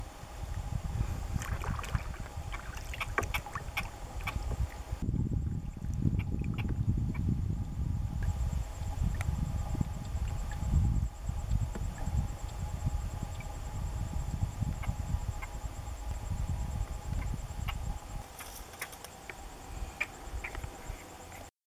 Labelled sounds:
Least Bittern (Ixobrychus exilis)
- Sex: female
- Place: El Tránsito, San Miguel, El Salvador
- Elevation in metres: 30
- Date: 2014-06-03 11:00
- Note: Hembra con plumaje reproductivo en Área Natural Protegida Laguna El Jocotal. Grabación de video con cannon power shot SX50 HS. Se utilizo el programa Audacity 2.0.4 no se utilizo ningún efecto, tiempo de la grabación 1.10 minutos con intervenciones a los 5", 20", 35", 40" y 1.10". Finalmente se convirtió a mp3. Tipo de vegetación Sagittaria sp, Phragmites sp y vegetación flotante